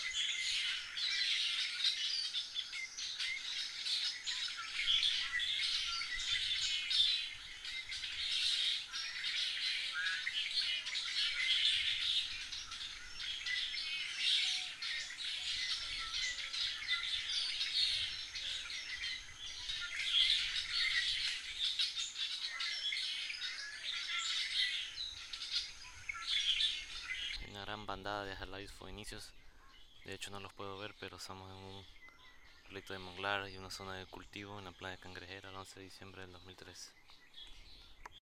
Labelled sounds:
Red-winged Blackbird (Agelaius phoeniceus)
- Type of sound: call